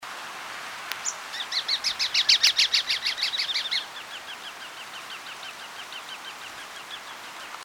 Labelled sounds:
Rufous-fronted Thornbird (Phacellodomus rufifrons)
- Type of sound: song
- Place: Parque Nacional da Serra do Cipó, Minas Gerais State, Brazil
- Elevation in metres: 500
- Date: 2002-02-13 07:37